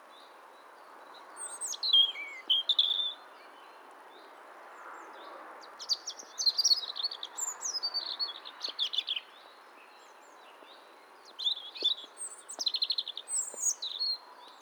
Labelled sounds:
European Robin (Erithacus rubecula)
- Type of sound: song